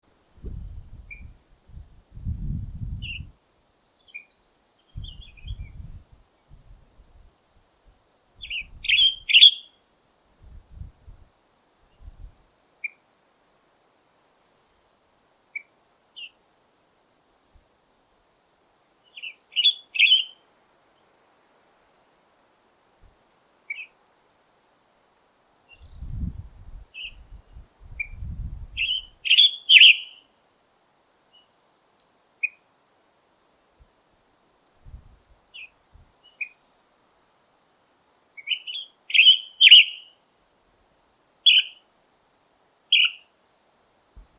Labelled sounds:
Western Tanager (Piranga ludoviciana)
- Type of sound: song
- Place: Geneva, Jefferson County, Oregon, United States
- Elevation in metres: 850
- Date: 2018-06-09 10:35